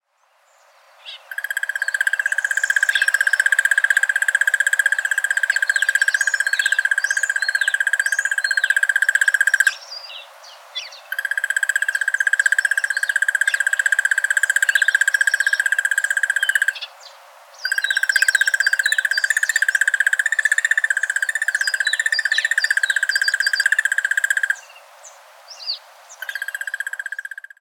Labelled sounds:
Crested Barbet (Trachyphonus vaillantii)
- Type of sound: call
- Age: adult
- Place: City of Matlosana (near Opraap), Southern DC, North West, South Africa
- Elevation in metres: 1400
- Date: 2021-01-05 08:00
- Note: Calling from Poplar tree along small river